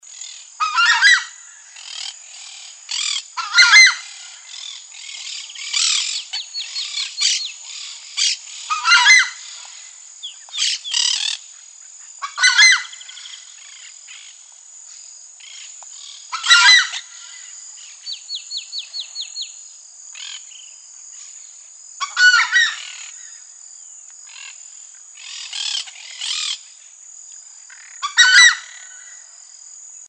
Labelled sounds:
Southern Screamer (Chauna torquata)
- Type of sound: call?
- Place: Pousada Caiman, Miranda, MS, Brazil
- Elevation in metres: 120
- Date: 2006-07-02 11:00
- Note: One bird perched in a small tree